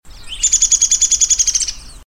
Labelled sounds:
Downy Woodpecker (Dryobates pubescens)
- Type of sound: call
- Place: Pedder Bay, Metchosin, Vancouver Island, BC, Canada
- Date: 2012-07-25 06:06
- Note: good quality; adult Recorded on a Marantz PMD661 recorder using a Sennheiser ME66 microphone